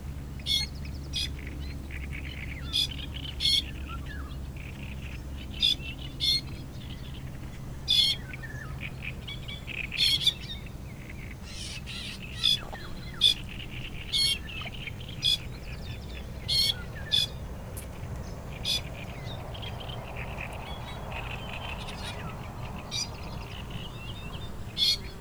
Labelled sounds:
Great Reed Warbler (Acrocephalus arundinaceus)